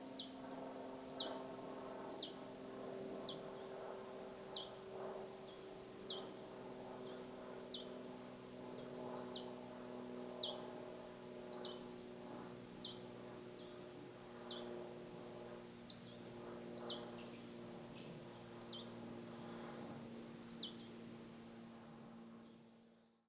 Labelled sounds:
Common Chiffchaff (Phylloscopus collybita)